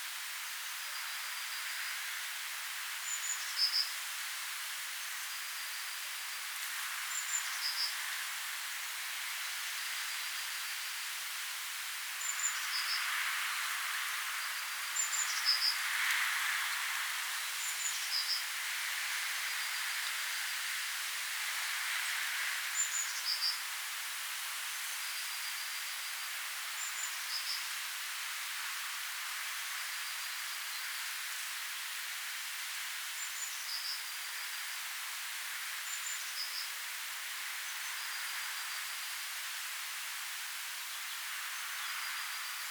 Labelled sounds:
Eurasian Blue Tit (Cyanistes caeruleus)
- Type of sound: song